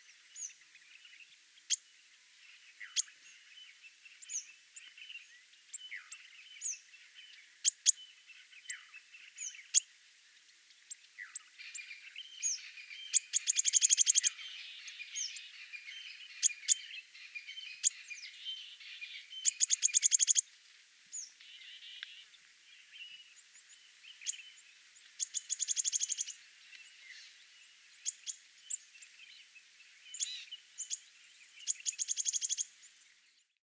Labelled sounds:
Red-cheeked Cordon-bleu (Uraeginthus bengalus)